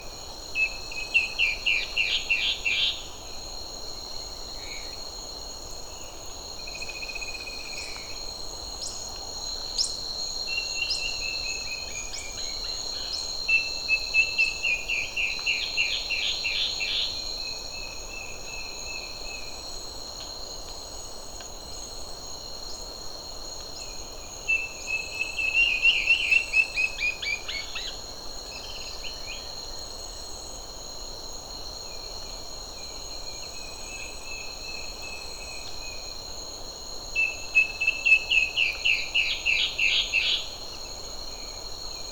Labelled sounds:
Imeri Warbling Antbird (Hypocnemis flavescens)